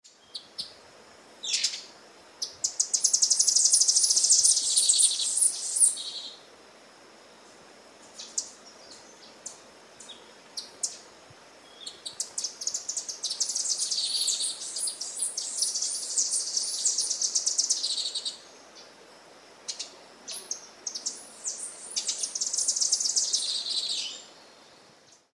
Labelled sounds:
Golden-hooded Tanager (Stilpnia larvata)
- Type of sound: song
- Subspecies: franciscae
- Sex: female
- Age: adult
- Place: Paso Real Tours (near Naranjito), Provincia de Puntarenas, Costa Rica
- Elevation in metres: 360
- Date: 2021-10-10 08:30